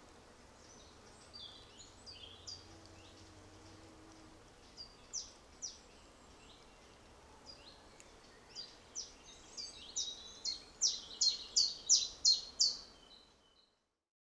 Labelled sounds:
Common Chiffchaff (Phylloscopus collybita)
- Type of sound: song